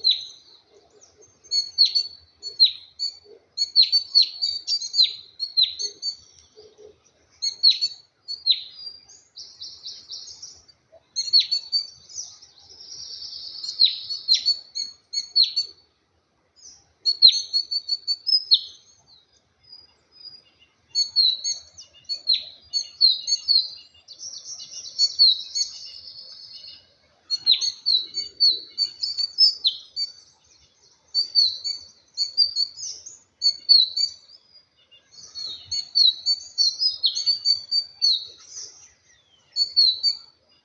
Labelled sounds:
Rufous-naped Tit (Periparus rufonuchalis)
- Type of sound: call